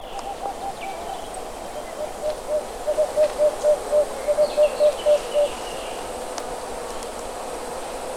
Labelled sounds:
Whiskered Screech Owl (Megascops trichopsis)
- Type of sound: song
- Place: Canyon del Sumidero, Chiapas, Mexico
- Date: 2003-04-15 11:00
- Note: ID certainty 90%. (Archiv. tape 167 side B track 24 seq. A)